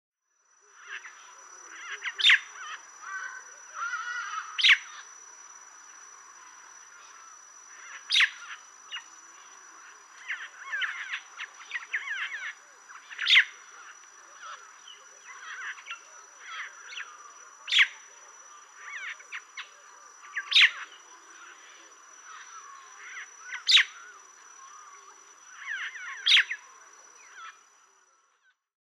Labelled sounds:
Greater Blue-eared Starling (Lamprotornis chalybaeus)
- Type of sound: call
- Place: Negash lodge, Ethiopia
- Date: 2015-12-20 16:00